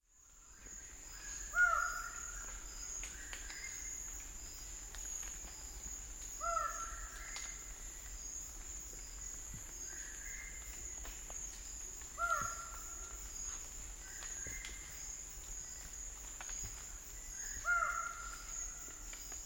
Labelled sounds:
Twelve-wired Bird-of-paradise (Seleucidis melanoleucus)
- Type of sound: call
- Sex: male
- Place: Kwatu Lodge, Ketu River (Elevala River tributary), Western Province, Papua New Guinea
- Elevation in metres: 40
- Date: 2017-07-29 07:00
- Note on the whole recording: Male calling from tree right beside display post not far from Elevala river